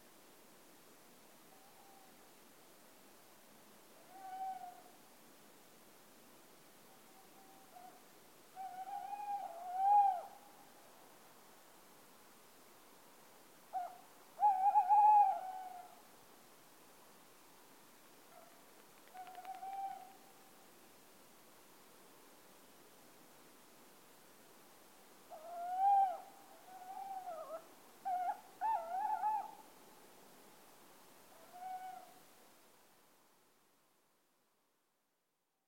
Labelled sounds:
Tawny Owl (Strix aluco)
- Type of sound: song